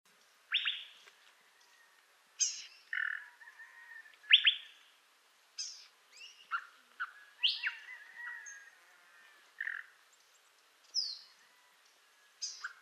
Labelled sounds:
Blue Mockingbird (Melanotis caerulescens)
- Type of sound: song
- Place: Las Cabras, Álamos, Sonora, Mexico
- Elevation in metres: 300
- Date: 2014-12-18 08:21